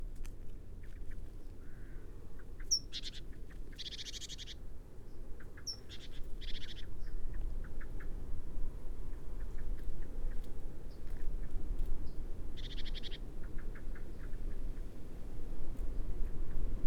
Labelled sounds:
Great Tit (Parus major)
- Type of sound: call
- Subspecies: newtoni
- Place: Ryedale District (near West Lutton), North Yorkshire, England, United Kingdom
- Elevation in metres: 110
- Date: 2018-12-31 09:25